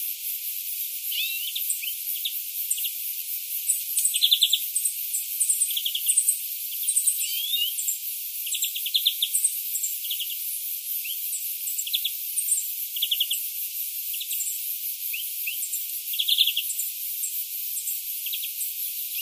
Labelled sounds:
European Greenfinch (Chloris chloris)
- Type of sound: song
- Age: juvenile
- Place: Maumusson-Laguian, Gers, Midi-Pyrénées, France
- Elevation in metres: 120
- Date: 2013-07-20 11:00
- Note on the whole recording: A small group of Chloris chloris on a big oak. The high-frequency calls (7500 to 10000 Hz) which are audible throughout the recording are emitted by recently fledged Chloris chloris (identification by Bram Piot and Philippe Jourde)